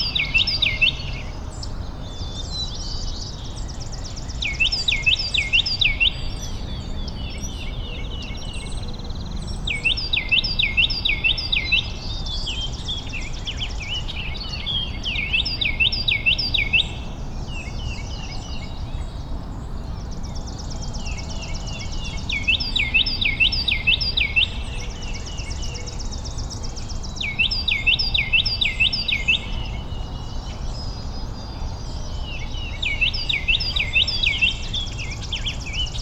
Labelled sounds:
Carolina Wren (Thryothorus ludovicianus)
- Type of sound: song